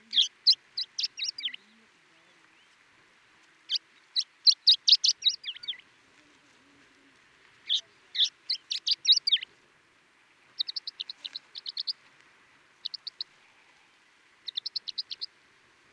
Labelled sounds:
Blanford's Lark (Calandrella blanfordi)